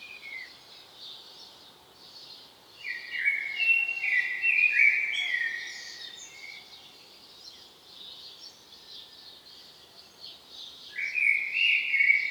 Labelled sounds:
Common Blackbird (Turdus merula)
- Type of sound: song